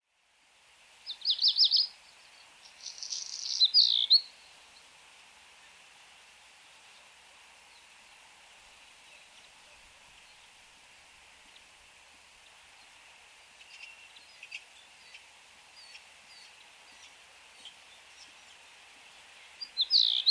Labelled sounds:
Black Redstart (Phoenicurus ochruros)
- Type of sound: song
- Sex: male
- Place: Mölndal, Mölndal Municipality, Västra Götalands län, Sweden
- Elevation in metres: 20
- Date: 2022-05-18 08:40